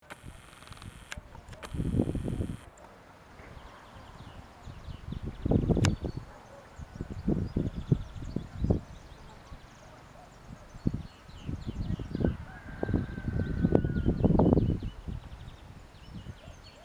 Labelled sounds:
European Greenfinch (Chloris chloris)
- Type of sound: call, song
- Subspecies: chloris
- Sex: male
- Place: Medyn, Pidvolochys'kyi district, Ternopil's'ka oblast, Ukraine
- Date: 2017-04-23 13:09
- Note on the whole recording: The bird was recorded in a small forest